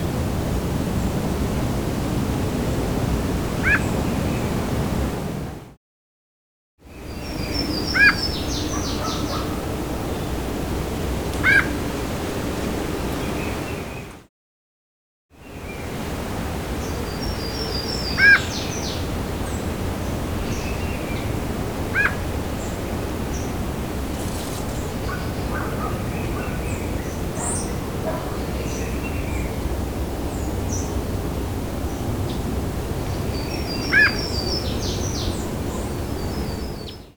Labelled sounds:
White-necked Thrush (Turdus albicollis)
- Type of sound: call